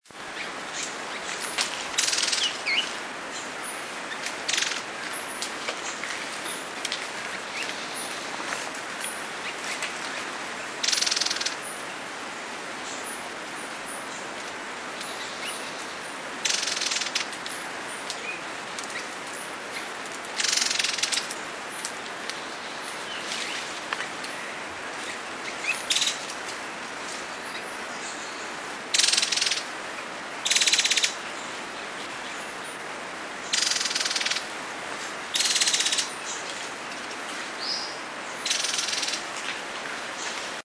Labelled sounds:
Ferruginous Antbird (Drymophila ferruginea)
- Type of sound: song
- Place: Itatiaia National Park. Rio Maromba trail, Brazil
- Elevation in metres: 2400
- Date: 1998-06-28 07:30
- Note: montane forest - same birds as recorded in XC291184